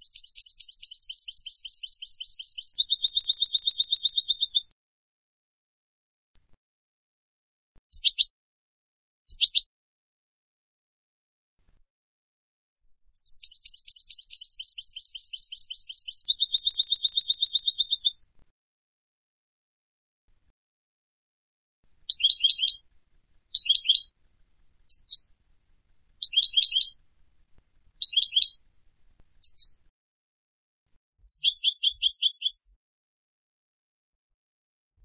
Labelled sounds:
European Goldfinch (Carduelis carduelis)
- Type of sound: song